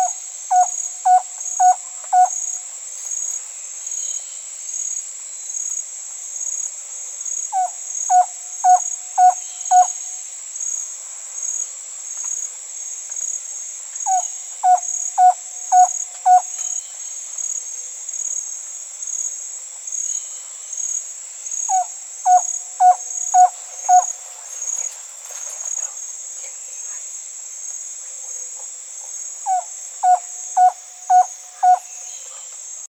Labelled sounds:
White-lored Antpitta (Hylopezus fulviventris)
- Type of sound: song